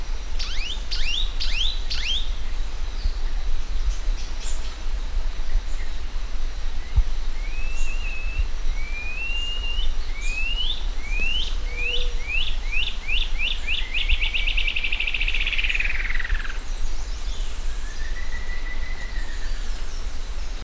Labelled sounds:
Black-capped Foliage-gleaner (Philydor atricapillus)
- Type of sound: song
- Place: Macarani, Bahia, Brazil
- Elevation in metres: 320
- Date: 2016-09-25 10:00